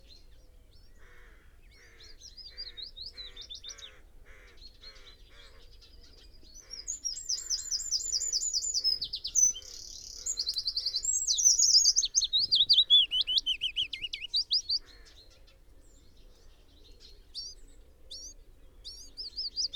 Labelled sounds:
Willow Warbler (Phylloscopus trochilus)
- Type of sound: call, song
- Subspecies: trochilus
- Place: Ryedale District, (near Helperthorpe), North Yorkshire, England, United Kingdom
- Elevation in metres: 80
- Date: 2019-06-28 06:15